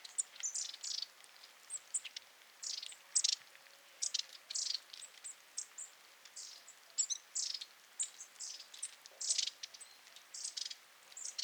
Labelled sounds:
Long-tailed Tit (Aegithalos caudatus)
- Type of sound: call
- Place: Chassey, Côte-d'Or, Bourgogne-Franche-Comté, France
- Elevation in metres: 300
- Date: 2023-01-06 15:45
- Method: in the hand